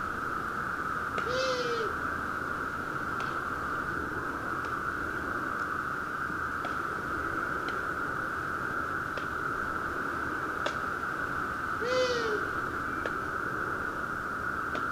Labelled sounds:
Long-eared Owl (Asio otus)